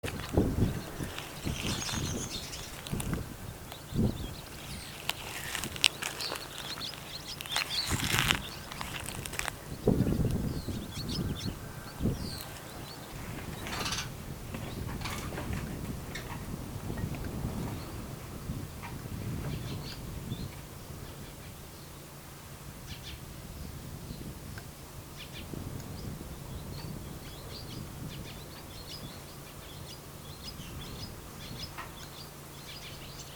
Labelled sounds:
Barn Swallow (Hirundo rustica)
- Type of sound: flight call
- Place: Yrgyz District, Aktobe, Kazakhstan
- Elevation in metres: 120
- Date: 2014-05-17 06:30